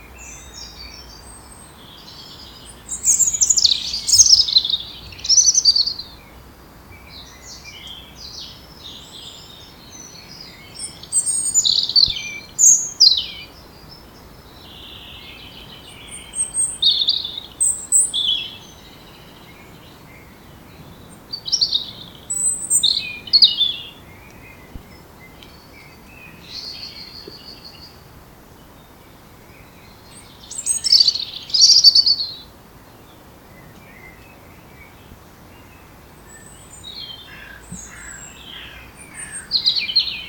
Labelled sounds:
European Robin (Erithacus rubecula)
- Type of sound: song
- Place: Geel, Antwerpen, Vlaanderen, Belgium
- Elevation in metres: 20
- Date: 2017-03-18 18:30